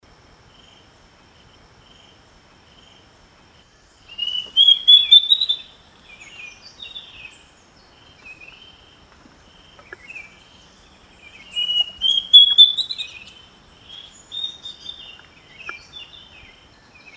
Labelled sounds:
Northern Chestnut-tailed Antbird (Sciaphylax castanea)
- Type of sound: song
- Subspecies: castanea
- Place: Maycu NR, Zamora Chinchipe, Ecuador
- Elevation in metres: 1000
- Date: 2019-01-29 08:30